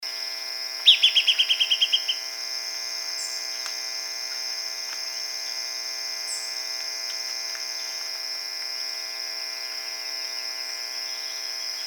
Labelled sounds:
Red-billed Tyrannulet (Zimmerius cinereicapilla)
- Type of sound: song
- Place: Pacto Sumaco road, Napo, Ecuador
- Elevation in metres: 1180
- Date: 2004-01-01 16:00
- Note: Interference from overhead power lines